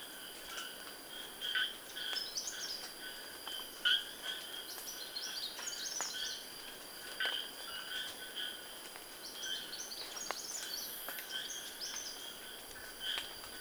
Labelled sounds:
Island Leaf Warbler (Phylloscopus poliocephalus)
- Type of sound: song